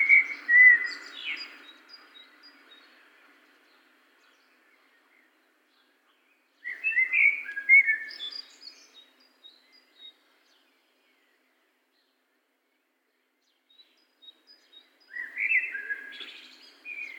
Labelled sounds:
Common Blackbird (Turdus merula)